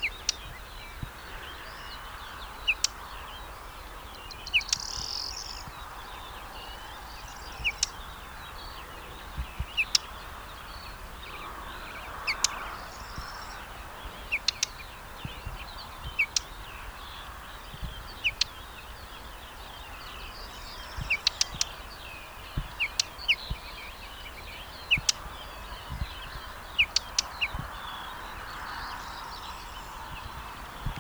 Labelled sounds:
Whinchat (Saxicola rubetra)
- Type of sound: alarm call